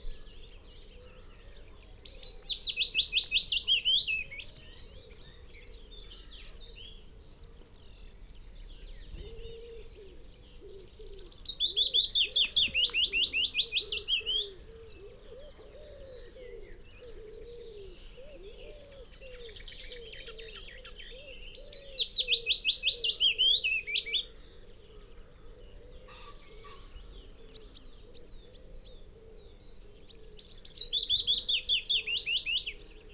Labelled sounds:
Willow Warbler (Phylloscopus trochilus)
- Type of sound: song